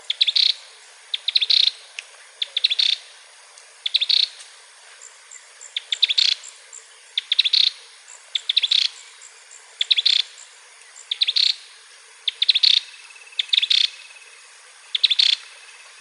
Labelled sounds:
Rufous-sided Pygmy Tyrant (Euscarthmus rufomarginatus)
- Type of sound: song
- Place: nascente ribeirão Monte Santo, Rio Sono, Tocantins, Brazil
- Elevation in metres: 300
- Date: 2016-08-28 18:00